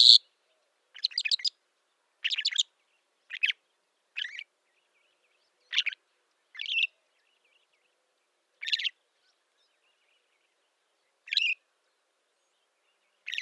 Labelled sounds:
Loggerhead Shrike (Lanius ludovicianus)